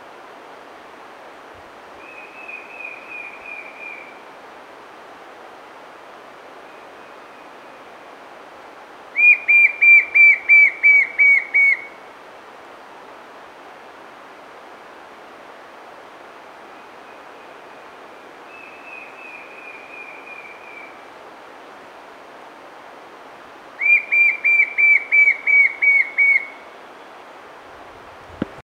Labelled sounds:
White-shouldered Fire-eye (Pyriglena leucoptera)
- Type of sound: song